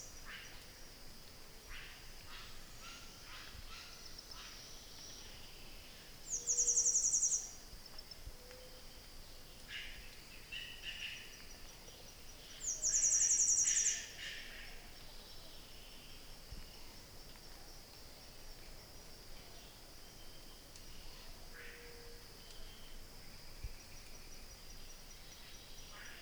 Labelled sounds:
Temminck's Seedeater (Sporophila falcirostris)
- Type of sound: song